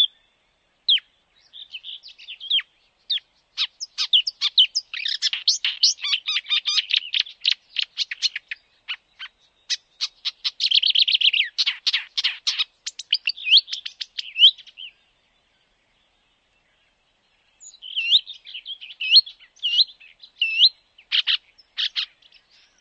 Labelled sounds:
Marsh Warbler (Acrocephalus palustris)